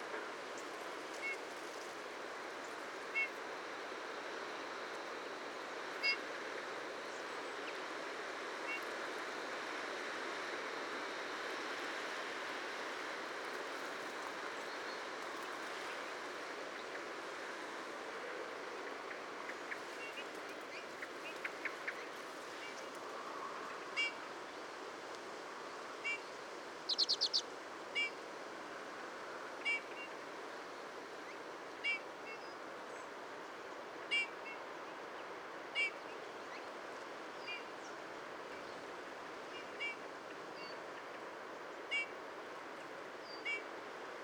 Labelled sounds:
Eurasian Bullfinch (Pyrrhula pyrrhula)
- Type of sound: call